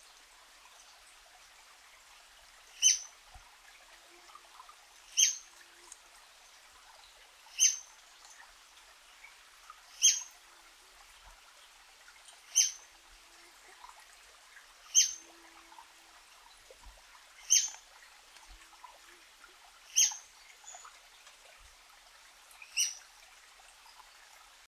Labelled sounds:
Russet-winged Spadebill (Platyrinchus leucoryphus)
- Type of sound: call